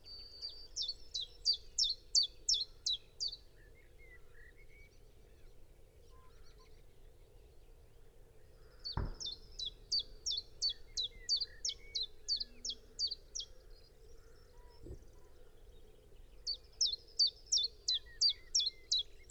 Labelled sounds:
Common Chiffchaff (Phylloscopus collybita)
- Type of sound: song